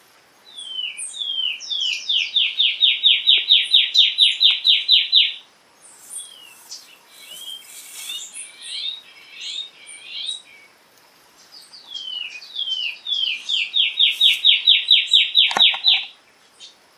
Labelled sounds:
Riverbank Warbler (Myiothlypis rivularis)
- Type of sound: song
- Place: Antonina, Parana Pousada Vila Flor Sede Orninthos, Brazil
- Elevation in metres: 70
- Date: 2019-04-18 8:55